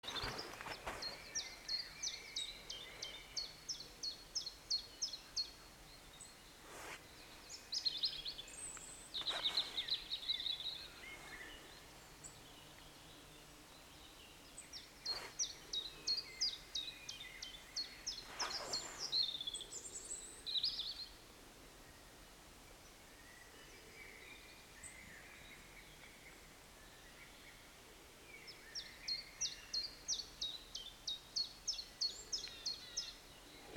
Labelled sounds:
Common Chiffchaff (Phylloscopus collybita)
- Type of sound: song
- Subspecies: abietinus
- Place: Kilemarskiy rayon, Mari El Republic, Russian Federation
- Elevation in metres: 100
- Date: 2018-05-04 13:30